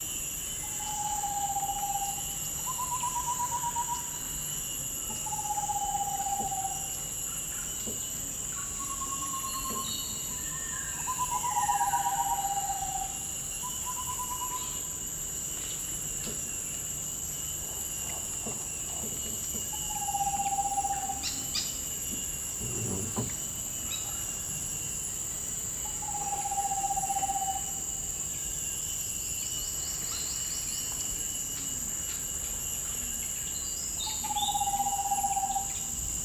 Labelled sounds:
Chestnut-winged Babbler (Cyanoderma erythropterum)
- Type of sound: song
- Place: Kinabatangan District (near Kinabatangan), Bahagian Sandakan, Sabah, Malaysia
- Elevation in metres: 20
- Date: 2013-10-16 07:30
- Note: song from 2 distant birds